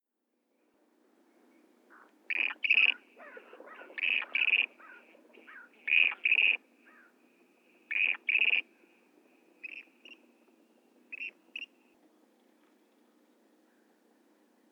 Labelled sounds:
Western Grebe (Aechmophorus occidentalis)
- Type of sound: song
- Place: Santa Margarita Lake, San Luis Obispo, California, United States
- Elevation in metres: 400
- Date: 2020-02-09 7:59
- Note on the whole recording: Western Grebe song (Krik-kreek). Clark's Grebe at 0:43.0 . Recorded with Sennheiser ME 62 mic, in a 24 inch Roché Parabola, with a Marantz PMD 661 digital recorder